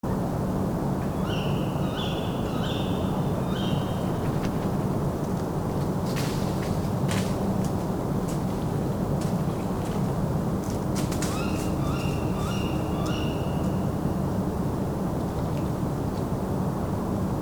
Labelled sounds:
Tawny Owl (Strix aluco)
- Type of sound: call, flight call
- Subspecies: aluco
- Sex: female
- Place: Cheboksary, gorod Cheboksary, Chuvash Republic, Russian Federation
- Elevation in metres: 160
- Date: 2019-09-01 23:30